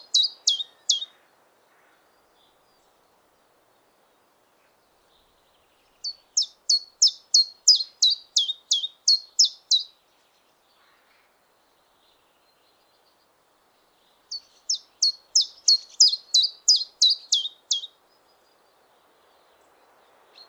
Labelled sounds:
Common Chiffchaff (Phylloscopus collybita)
- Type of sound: song